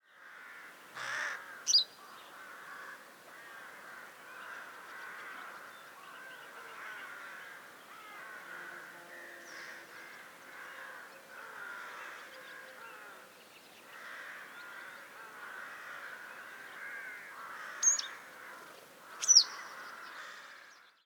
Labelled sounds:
Western Yellow Wagtail (Motacilla flava)
- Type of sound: call, flight call
- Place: Gmina Goniądz (near Wroceń), Powiat moniecki, Podlaskie, Poland
- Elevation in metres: 120
- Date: 2021-07-15 04:50